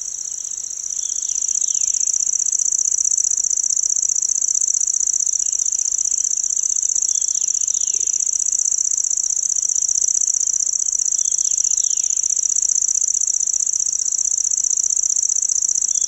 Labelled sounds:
Lanceolated Warbler (Locustella lanceolata)
- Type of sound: song